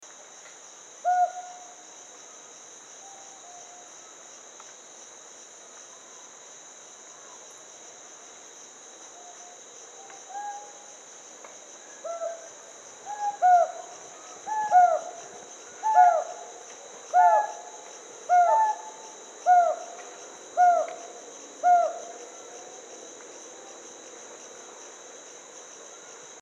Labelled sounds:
Pemba Scops Owl (Otus pembaensis)
- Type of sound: duet, song
- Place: Ngezi Forest, Pemba, Tanzania
- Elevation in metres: 30
- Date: 2017-10-19 18:39